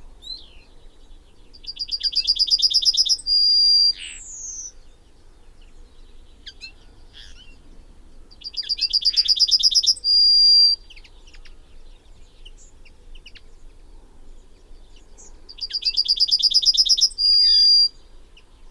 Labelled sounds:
Yellowhammer (Emberiza citrinella)
- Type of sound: song